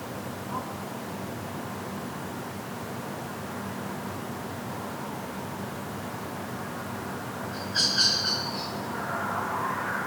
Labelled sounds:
Little Owl (Athene noctua)
- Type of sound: call